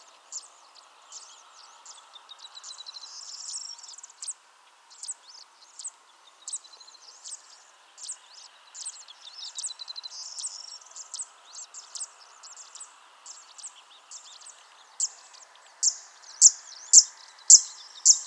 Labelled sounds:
Zitting Cisticola (Cisticola juncidis)
- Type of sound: song